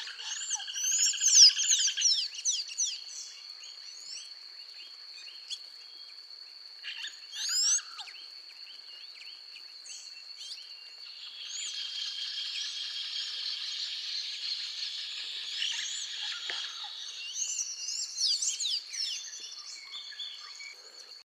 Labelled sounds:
Sayaca Tanager (Thraupis sayaca)